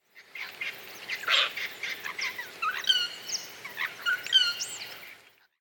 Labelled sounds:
Little Wattlebird (Anthochaera chrysoptera)
- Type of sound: song
- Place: Barren Grounds, New South Wales, Australia
- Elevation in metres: 600
- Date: 2013-11-24 10:30